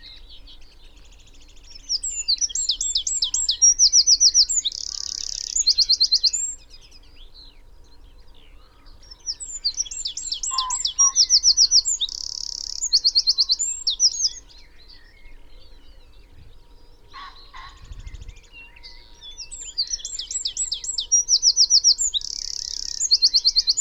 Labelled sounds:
Eurasian Wren (Troglodytes troglodytes)
- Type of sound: song